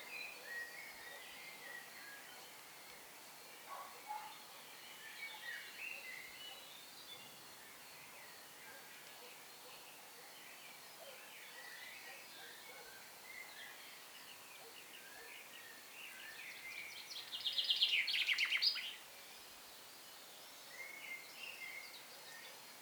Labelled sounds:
Common Chaffinch (Fringilla coelebs)
- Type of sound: song